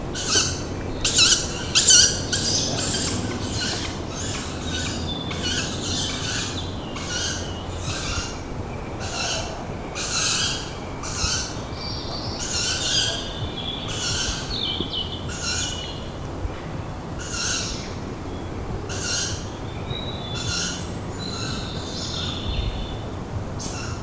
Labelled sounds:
Tawny Owl (Strix aluco)
- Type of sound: begging call
- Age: juvenile
- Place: Kreisfreie Stadt Berlin (near Berlin), Berlin, Germany
- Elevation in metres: 50
- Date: 2021-06-08 21:52
- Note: 3 juvenile tawny owls. All 3 are fully fledged. 30 minutes after dawn, seen clearly. Begging accompanied by rocking movements, especially with the head. Not shy at all, often coming nearer as I would like to, as the adults are quite impressive. Note that this is a park in an urban area. 1 adult seen but did not vocalize. Recorded with directional microphone, 25 m. distance, 100Hz low-cut filter on the microphone. Normalized -1 dB